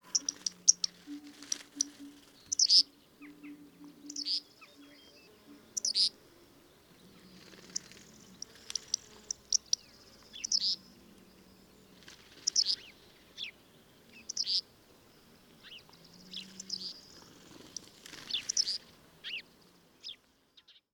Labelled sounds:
Corn Bunting (Emberiza calandra)
- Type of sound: call
- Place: Trujillo, Cáceres, Extremadura, Spain
- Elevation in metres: 500
- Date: 2013-04-04 16:17